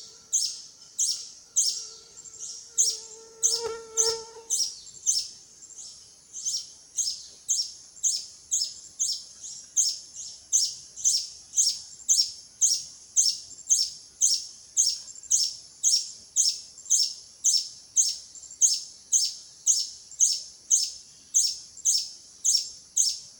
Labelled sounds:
Long-billed Hermit (Phaethornis longirostris)
- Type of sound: song